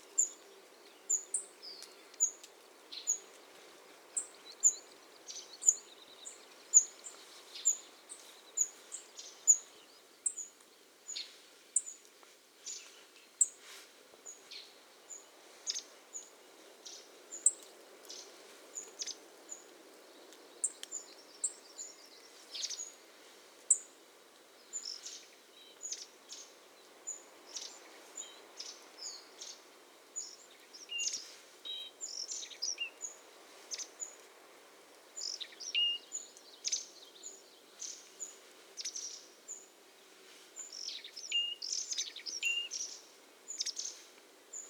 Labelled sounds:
Black-faced Bunting (Emberiza spodocephala)